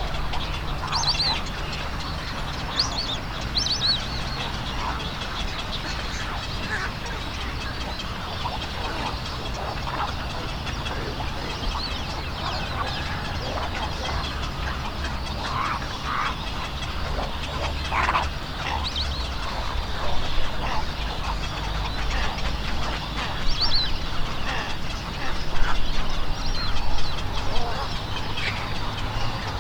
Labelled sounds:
Dimorphic Egret (Egretta dimorpha)
- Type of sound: call